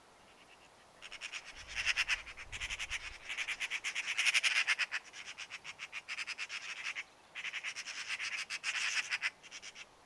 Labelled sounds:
Eurasian Magpie (Pica pica)
- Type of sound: call